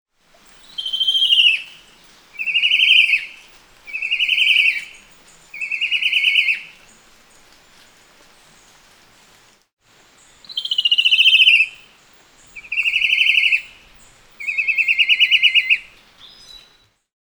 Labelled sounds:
Spotted Woodcreeper (Xiphorhynchus erythropygius)
- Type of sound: song
- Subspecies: aequatorialis
- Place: Tandayapa Valley, Pichincha, Ecuador
- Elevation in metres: 1800
- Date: 2012-01-16 7:40